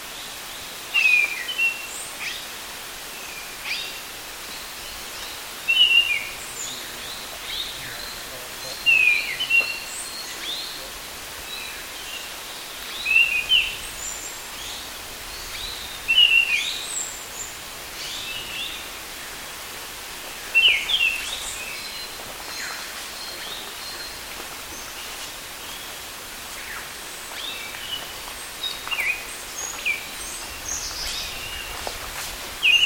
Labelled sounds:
Orange-sided Thrush (Geokichla peronii)
- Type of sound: song
- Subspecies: audacis
- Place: Wetar Island, Indonesia
- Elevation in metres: 190
- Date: 2014-10-12 15:30